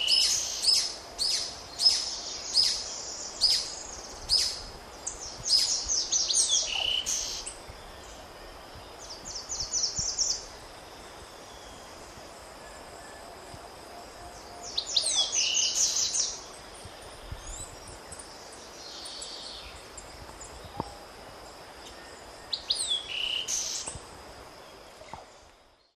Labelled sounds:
Bronze-green Euphonia (Euphonia mesochrysa)
- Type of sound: song